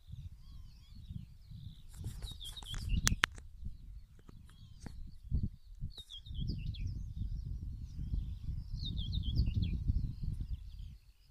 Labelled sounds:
Common Whitethroat (Curruca communis)
- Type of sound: song